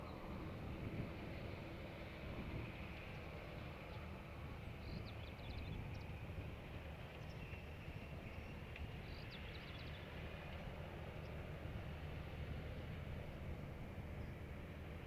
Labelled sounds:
Black Redstart (Phoenicurus ochruros)
- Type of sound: song
- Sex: male
- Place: Great Britain (near Titchfield), Hampshire, England, United Kingdom
- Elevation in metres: 10
- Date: 2020-10-16 10:00
- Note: Heard twice while scanning a stubble field. Bird not seen but there was a hedge and some trees close by, plus farm buildings